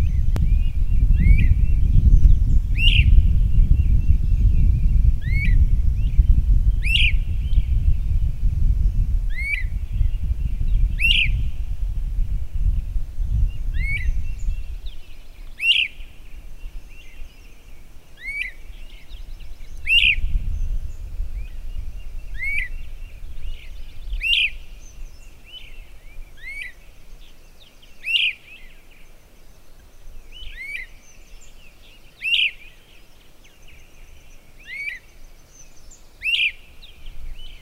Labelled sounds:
Great Crested Flycatcher (Myiarchus crinitus)
- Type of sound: song